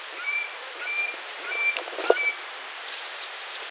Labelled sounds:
Brown-cheeked Rail (Rallus indicus)
- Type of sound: call
- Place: Ikh Tashgay, Dornod, Mongolia
- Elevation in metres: 700
- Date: 2019-07-22 10:00